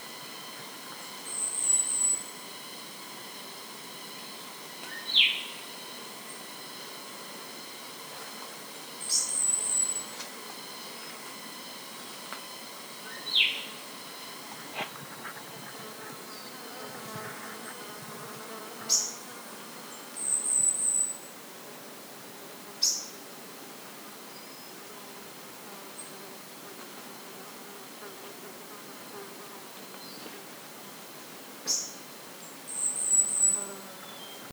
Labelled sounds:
Sulawesi Bush Warbler (Locustella castanea)